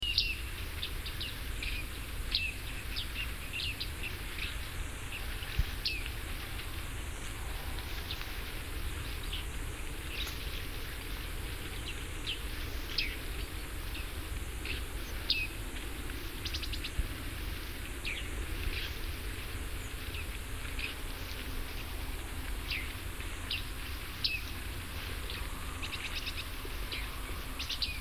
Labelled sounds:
Bearded Reedling (Panurus biarmicus)
- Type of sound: call
- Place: Vendelsjön, Uppland, Sweden
- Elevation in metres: 0
- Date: 1991-10-06 9:00